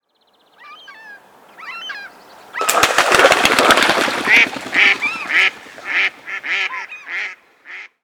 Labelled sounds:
Common Merganser (Mergus merganser)
- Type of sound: call
- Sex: female
- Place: Vartiokylänlahti, Helsinki, Uusimaa, Finland
- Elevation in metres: 0
- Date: 2021-04-03 08:10
- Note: A pair of Common Mergansers swam next to me and rose to flight in panic, female calling harshly. Mallard calls also in the foreground